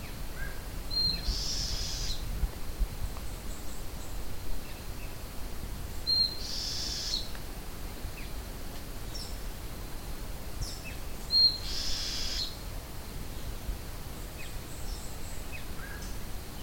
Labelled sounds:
Ochre-rumped Antbird (Drymophila ochropyga)
- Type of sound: song